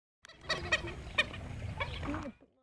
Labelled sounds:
Common Gallinule (Gallinula galeata)
- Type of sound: song
- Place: Lagoa do finado Armando Machado, localizada entre o Alto Humaitá e Alto Fonseca no centro de Pão de Açúcar -Alagoas-Brasil., Brazil
- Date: 2012-03-13 07:28
- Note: Gravado na lagoa do finado Armando Machado, localizada entre o Alto Humaitá e Alto Fonseca no centro de Pão de Açúcar -Alagoas-Brasil